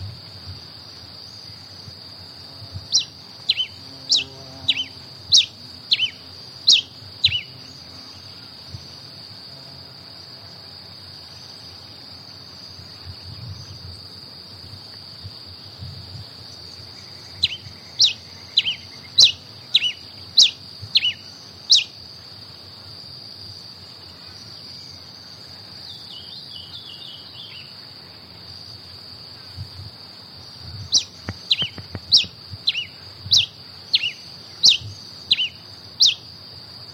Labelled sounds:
Red Pileated Finch (Coryphospingus cucullatus)
- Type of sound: song